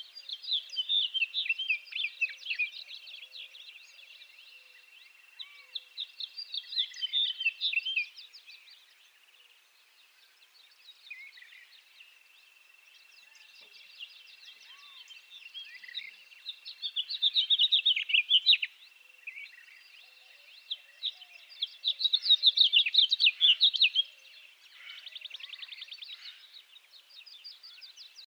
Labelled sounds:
House Finch (Haemorhous mexicanus)